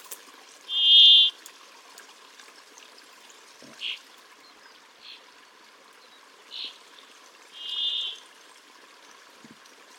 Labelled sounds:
Brambling (Fringilla montifringilla)
- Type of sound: song
- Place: Lierne, Trøndelag, Norway
- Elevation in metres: 340
- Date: 2020-06-09 15:35